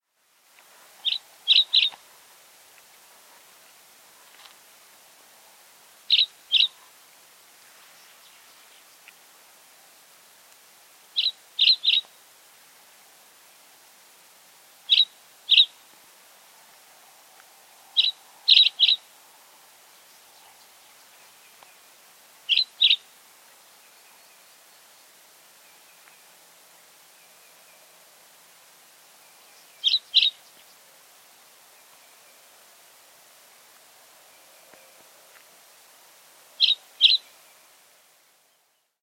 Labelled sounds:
Familiar Chat (Oenanthe familiaris)
- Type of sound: song
- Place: Karoo Gariep Nature Reserve, Hanover, Northern Cape, South Africa
- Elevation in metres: 1300
- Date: 2020-10-18 06:17